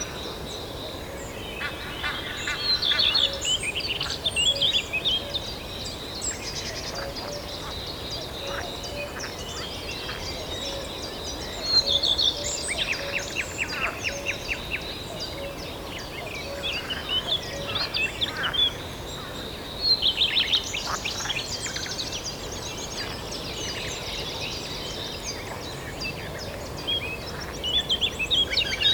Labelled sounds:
Eurasian Wryneck (Jynx torquilla)
- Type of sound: song